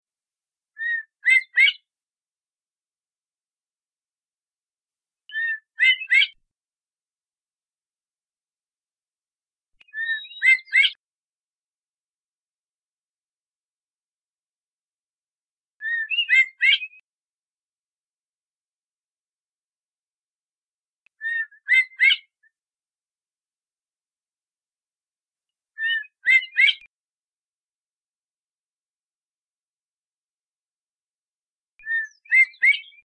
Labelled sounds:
Crested Bobwhite (Colinus cristatus)
- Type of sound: call
- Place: Juan Hombron, Cocle Province, Panama
- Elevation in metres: 20
- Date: 2006-05-07 12:00
- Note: Edited to remove human pishing calls